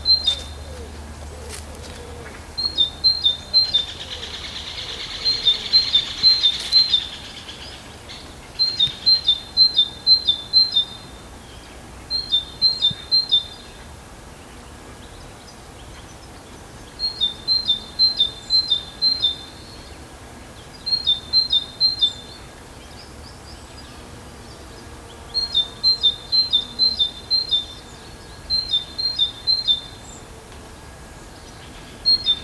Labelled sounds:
Great Tit (Parus major)
- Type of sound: song